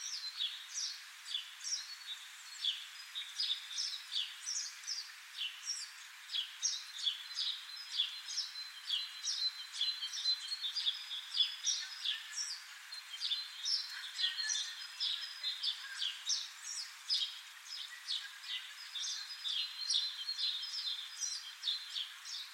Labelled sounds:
House Sparrow (Passer domesticus)
- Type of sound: call